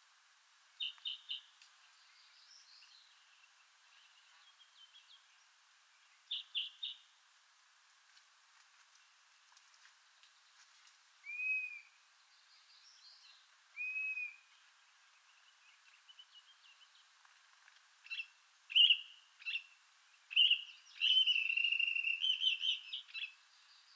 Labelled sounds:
Dusky-capped Flycatcher (Myiarchus tuberculifer)